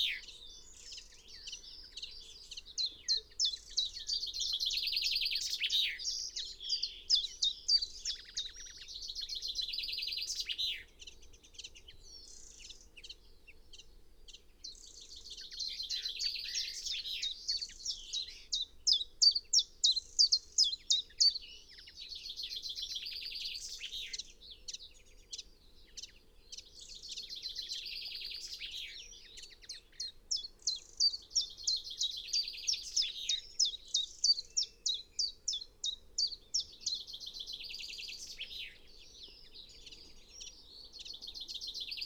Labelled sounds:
Common Chiffchaff (Phylloscopus collybita)
- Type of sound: song
- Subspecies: collybita
- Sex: male
- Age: adult
- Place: Ryedale District (near West Lutton), North Yorkshire, England, United Kingdom
- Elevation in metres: 80
- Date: 2023-06-17 06:18